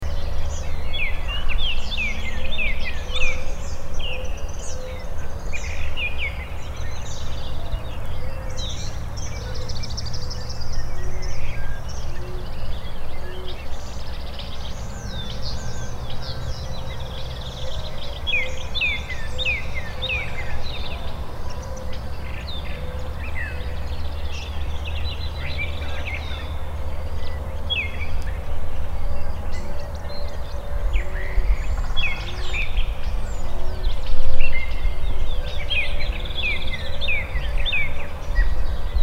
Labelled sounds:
Northern Cardinal (Cardinalis cardinalis)
- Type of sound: song
- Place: Tamarack Ranch SWA, E Sector, Logan County, Colorado, United States
- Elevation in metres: 1100
- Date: 2016-06-01 06:39
- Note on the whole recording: Samples of songtypes from bird in canopy of gallery forest along roadside. Many other dawn chorus sounds nearby